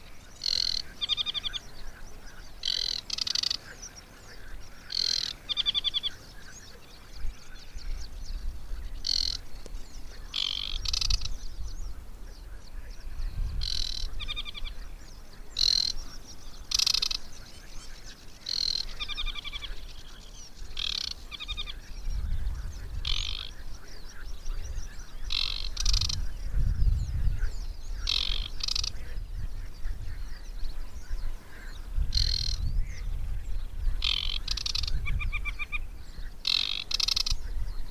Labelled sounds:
Aquatic Warbler (Acrocephalus paludicola)
- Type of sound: song